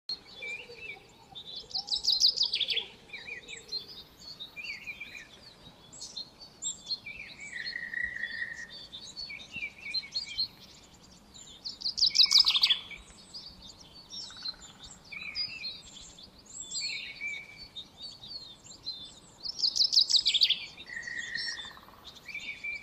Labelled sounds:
Common Chaffinch (Fringilla coelebs)
- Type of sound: song
- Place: Brandenburg (near Storkow (Mark)), Brandenburg, Germany
- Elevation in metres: 40
- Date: 2017-02-27 07:07